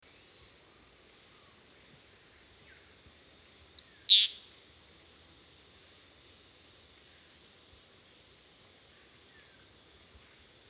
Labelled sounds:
Red-headed Manakin (Ceratopipra rubrocapilla)
- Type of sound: call, flight call, song
- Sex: male
- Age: adult
- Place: Uruçuca, Uruçuca, Bahia, Brazil
- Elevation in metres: 150
- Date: 2021-01-22 09:30